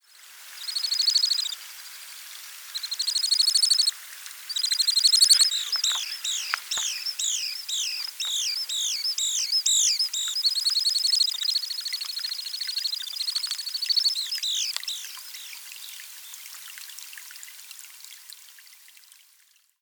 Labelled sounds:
Temminck's Stint (Calidris temminckii)
- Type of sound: song
- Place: Sorsele, Västerbottens län, Sweden
- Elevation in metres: 1100
- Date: 2016-06-15 11:00